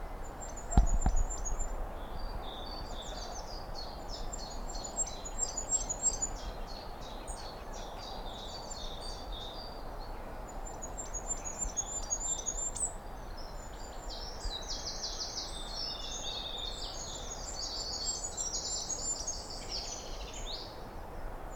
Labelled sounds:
Goldcrest (Regulus regulus)
- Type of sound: song
- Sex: male
- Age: adult
- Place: Lympne, Kent, England, United Kingdom
- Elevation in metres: 100
- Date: 2022-04-28 08:00